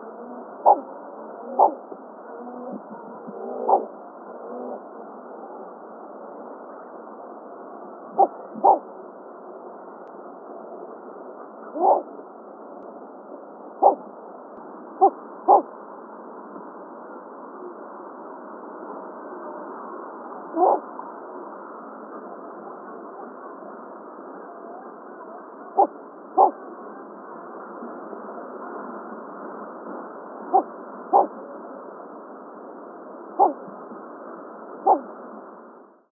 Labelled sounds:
Bulwer's Petrel (Bulweria bulwerii)
- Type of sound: call